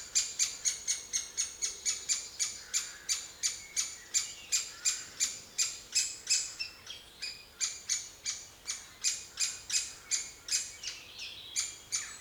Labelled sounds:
Great Spotted Woodpecker (Dendrocopos major)